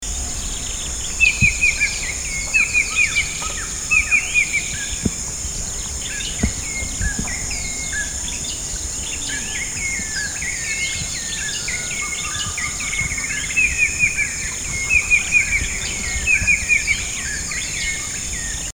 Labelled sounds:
Banded Bay Cuckoo (Cacomantis sonneratii)
- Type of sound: song
- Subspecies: fasciolatus
- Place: Kinabatangan District (near Kinabatangan), Bahagian Sandakan, Sabah, Malaysia
- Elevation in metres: 10
- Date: 2022-05-28 06:00